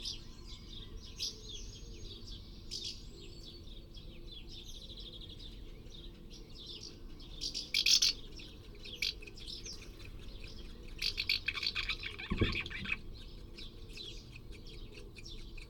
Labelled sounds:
Common House Martin (Delichon urbicum)
- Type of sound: call, flight call
- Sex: female, male
- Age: juvenile
- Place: Ryedale District (near Helperthorpe), North Yorkshire, England, United Kingdom
- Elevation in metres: 80
- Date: 2007-07-29 20:10